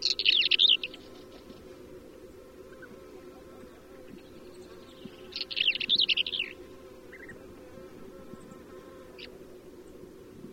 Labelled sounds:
Western Black-eared Wheatear (Oenanthe hispanica)
- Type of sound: song